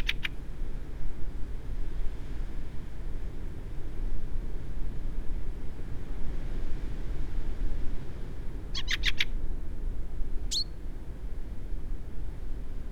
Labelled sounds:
Fieldfare (Turdus pilaris)
- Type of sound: call